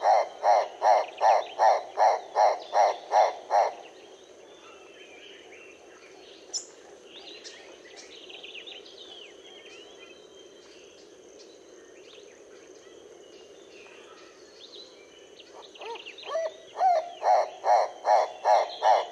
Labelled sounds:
Livingstone's Turaco (Tauraco livingstonii)
- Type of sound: song